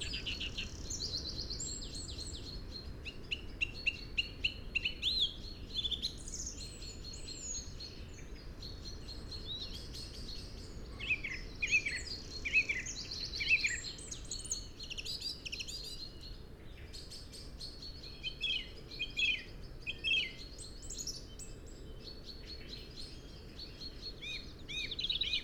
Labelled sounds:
Song Thrush (Turdus philomelos)
- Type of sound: song